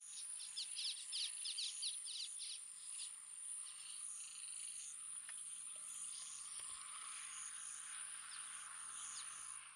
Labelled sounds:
Anambra Waxbill (Estrilda poliopareia)
- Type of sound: call
- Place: Plaine du Sô, Abomey-Calavi, Benin
- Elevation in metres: 0
- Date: 2015-10-31 08:30
- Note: Two or three birds calling from Typha reeds, possibly juveniles. This species, previously thought to be endemic to Nigeria, was discovered here in 2010